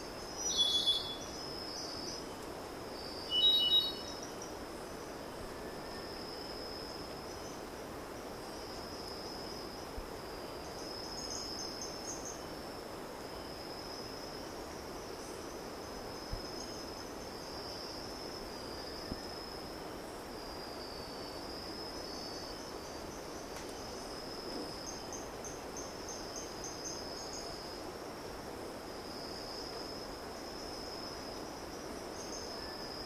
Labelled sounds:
Andean Solitaire (Myadestes ralloides)
- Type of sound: song